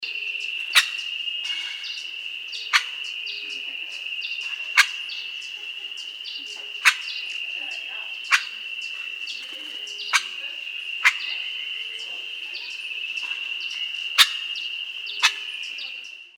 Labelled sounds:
Crested Oropendola (Psarocolius decumanus)
- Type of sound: Call
- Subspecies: melanterus
- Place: RNA El Dorado, Sierra de Santa Marta, Magdalena, Colombia
- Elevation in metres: 1960
- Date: 2012-04-14 11:06
- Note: Feeding in fruiting tree beside lodge